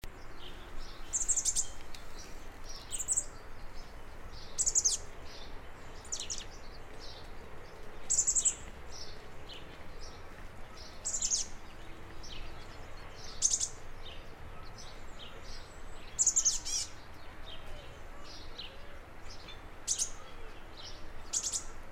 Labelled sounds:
Chestnut-backed Chickadee (Poecile rufescens)
- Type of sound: call
- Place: Swan Lake, Victoria, Vancouver Island, BC, Canada
- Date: 2013-02-26 11:06